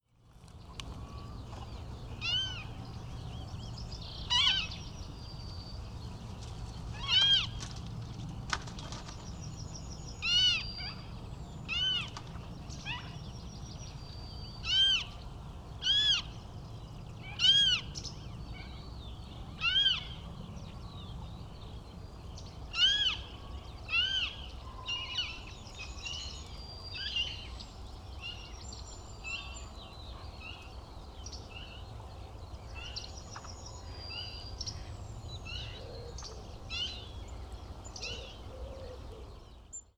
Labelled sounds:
Western Marsh Harrier (Circus aeruginosus)
- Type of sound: call, courtship flight
- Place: Gmina Łabiszyn (near Oporowo), żniński, kujawsko-pomorskie, Poland
- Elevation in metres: 80
- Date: 2020-04-08 10:30